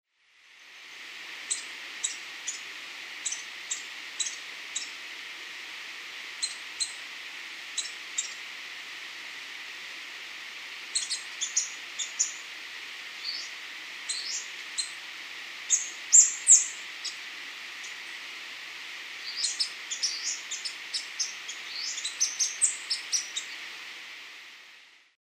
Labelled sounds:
Orange-crested Flycatcher (Myiophobus phoenicomitra)
- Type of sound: call, chase calls
- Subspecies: litae
- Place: Esmeraldas: El Cristal Alto, Río Pachamama valley, Ecuador
- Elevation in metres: 1250